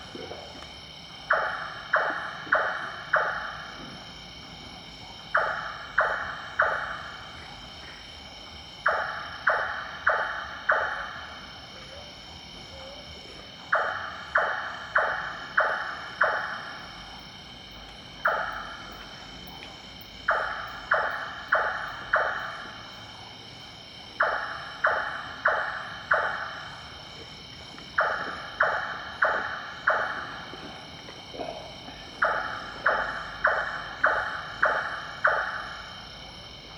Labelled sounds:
Large-tailed Nightjar (Caprimulgus macrurus)
- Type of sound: song